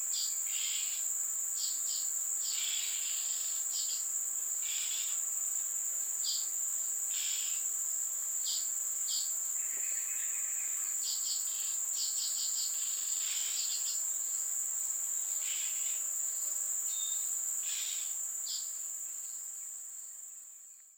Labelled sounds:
Oriental Reed Warbler (Acrocephalus orientalis)